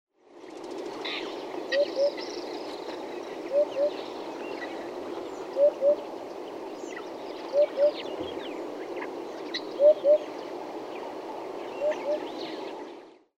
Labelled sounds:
African Hoopoe (Upupa africana)
- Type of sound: song
- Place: Bushberg Guestfarm, Namibia
- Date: 2016-11-13 6:30